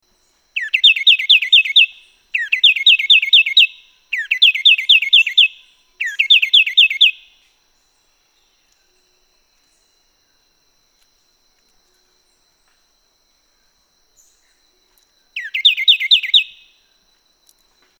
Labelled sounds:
White-breasted Wood Wren (Henicorhina leucosticta)
- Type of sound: song
- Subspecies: hauxwelli
- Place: Wildsumaco, 5km NW Guagua Sumaco, Napo, Ecuador
- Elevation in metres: 1300
- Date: 2011-01-26 09:45